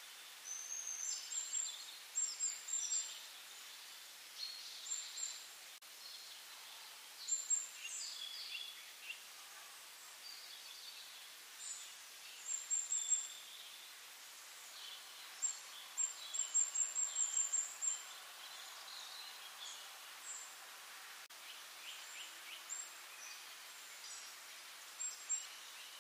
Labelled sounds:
Common Firecrest (Regulus ignicapilla)